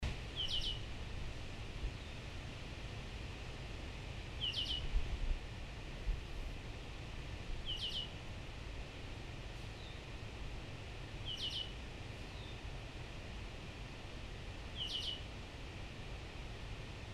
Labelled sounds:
White-collared Jay (Cyanolyca viridicyanus)
- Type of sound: call
- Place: Apalla village, Junín, Peru
- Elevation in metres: 2200
- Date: 2011-01-08 11:00